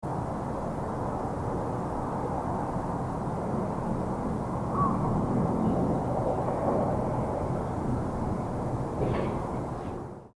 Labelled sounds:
Eurasian Bittern (Botaurus stellaris)
- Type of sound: nocturnal flight call
- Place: Pihlajamäki, Helsinki, Uusimaa, Finland
- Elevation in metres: 40
- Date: 2020-10-11 22:46